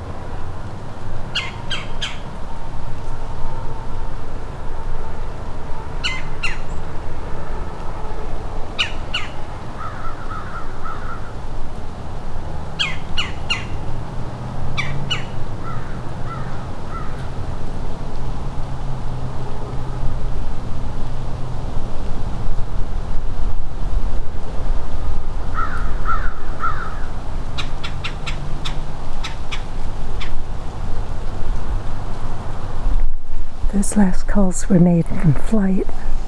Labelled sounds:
Red-bellied Woodpecker (Melanerpes carolinus)